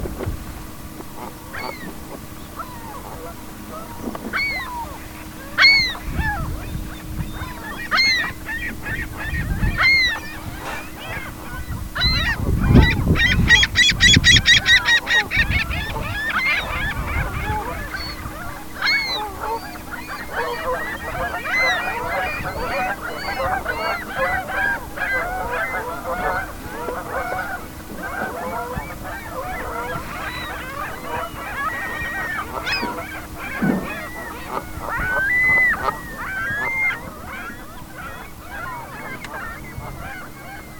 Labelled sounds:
Ring-billed Gull (Larus delawarensis)
- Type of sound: call
- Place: Michigan, Pte. Mouillee SGA, United States
- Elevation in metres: 175
- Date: 2007-03-06